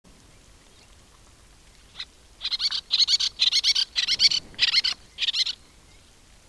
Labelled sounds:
Little Tern (Sternula albifrons)
- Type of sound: flight call
- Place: salinas de bonanza, sanlúcar de barrameda, cádiz, andalucía, Spain
- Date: 2016-06-18